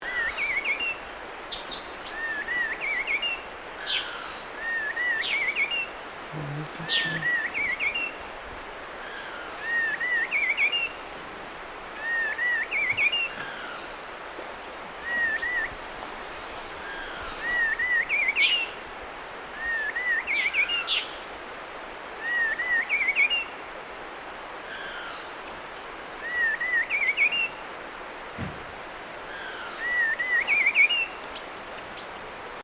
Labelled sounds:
Streak-throated Barwing (Actinodura waldeni)
- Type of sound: song
- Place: Lama Camp, Arunachal Pradesh, India
- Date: 2009-02-13